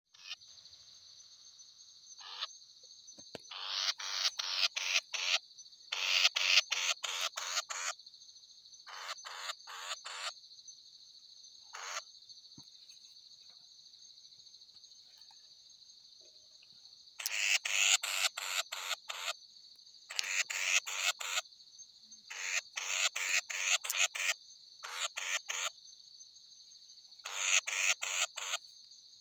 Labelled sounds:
Forest Batis (Batis mixta)
- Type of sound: call
- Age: adult
- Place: Amani nature reserve, East Usambara, Tanga, Tanzania
- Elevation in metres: 900
- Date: 2021-04-02
- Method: field recording, in the hand
- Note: bird caught during a bird ringing session at amani nature reserve,recorded by Kennedy Elly